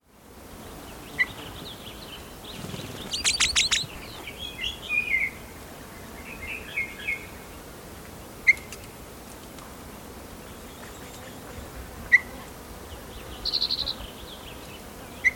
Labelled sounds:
Scott's Oriole (Icterus parisorum)
- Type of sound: call
- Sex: female, male
- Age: adult
- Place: Window Trail, Big Bend National Park, Brewster County, Texas, United States
- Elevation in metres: 1500
- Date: 2022-05-15 08:50
- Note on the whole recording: Calls from a female-plumaged bird